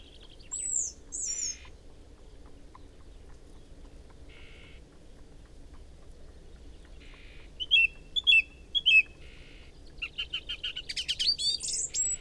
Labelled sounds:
Song Thrush (Turdus philomelos)
- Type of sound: song